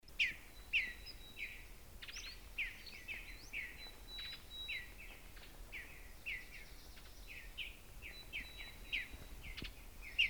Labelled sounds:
Western Bluebird (Sialia mexicana)
- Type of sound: call, dawn song
- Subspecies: anabelae
- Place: La Corona Arriba, Sierra San Pedro Martir, Baja California, Mexico
- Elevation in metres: 2400
- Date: 2006-05-11 05:15